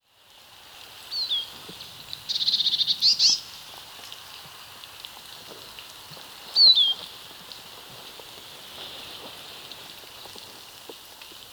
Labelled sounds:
Eurasian Siskin (Spinus spinus)
- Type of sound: call
- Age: adult
- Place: Viborg, Viborg Municipality, Central Denmark Region, Denmark
- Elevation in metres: 30
- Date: 2022-01-19 12:24
- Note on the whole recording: Small flock of birds in Alder tree on a rather windy and rainy day. Wind and other low freq. noises reduced through EQ